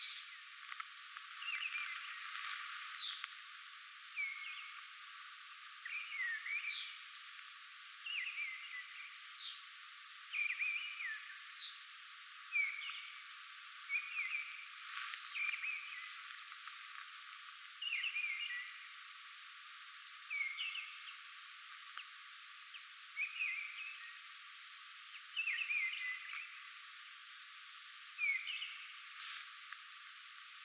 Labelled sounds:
Great Tit (Parus major)
- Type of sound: song